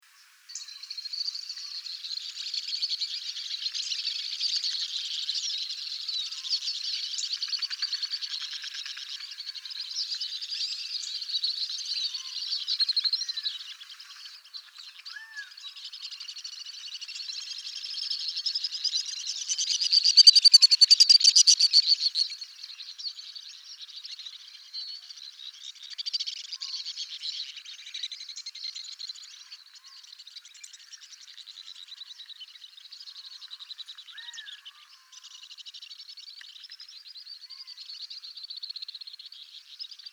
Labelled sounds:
White-throated Swift (Aeronautes saxatalis)
- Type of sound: call
- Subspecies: saxatalis
- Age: adult
- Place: Portal, Arizona, United States
- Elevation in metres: 1400
- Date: 2022-05-31 07:01
- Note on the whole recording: a few calling birds among a flock of about 40 feeding overhead, lower than normal on a cooler than normal morning; best 0:16 to 0:23